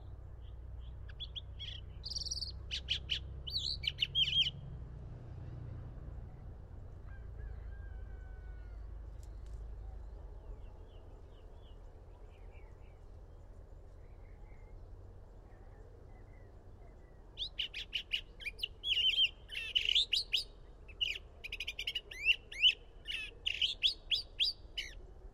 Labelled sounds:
Curve-billed Thrasher (Toxostoma curvirostre)
- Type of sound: song